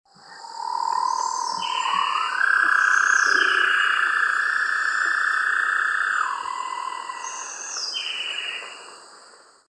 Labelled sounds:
Cinnamon-rumped Foliage-gleaner (Philydor pyrrhodes)
- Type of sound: song
- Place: Sucumbíos: 'Sacha Lodge', n bank Río Napo, Ecuador
- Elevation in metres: 220